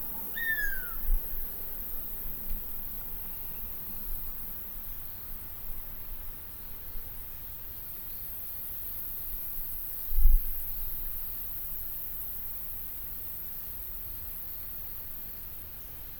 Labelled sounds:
Crane Hawk (Geranospiza caerulescens)
- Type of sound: song